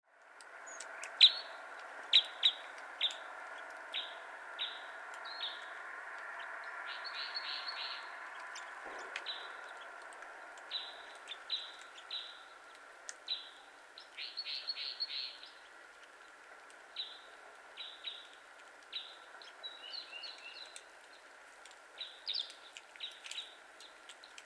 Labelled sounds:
Red Crossbill (Loxia curvirostra)
- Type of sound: call, song
- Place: Gmina Wieczfnia Kościelna (near Cegielnia Lewicka), mławski, mazowieckie, Poland
- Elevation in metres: 160
- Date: 2014-02-21 09:00